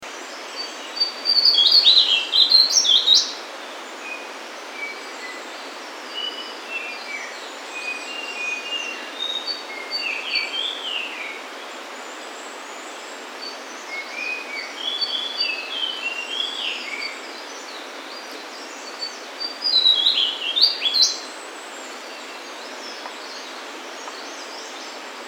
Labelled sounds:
Javan Tesia (Tesia superciliaris)
- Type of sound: call, song
- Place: Java; Cibodas, above the waterfall, Indonesia
- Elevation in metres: 1900
- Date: 2012-11-05 10:10
- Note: Probably the same birds as on XC166845, XC166846